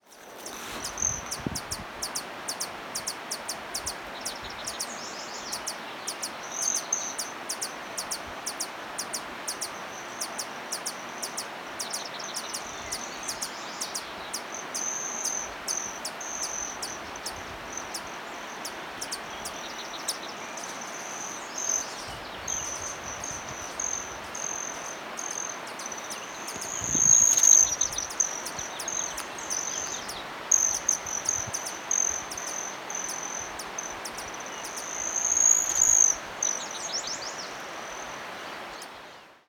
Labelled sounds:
Broad-tailed Hummingbird (Selasphorus platycercus)
- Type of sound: call, wing whirl
- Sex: female, male
- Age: adult
- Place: Old St Vrain Rd, Boulder Cty, CO, United States
- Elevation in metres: 1700
- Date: 2021-05-14 9:54
- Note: Female building a nest on a Ponderosa Pine horizontal branch about 20 feet up while male was performing breeding display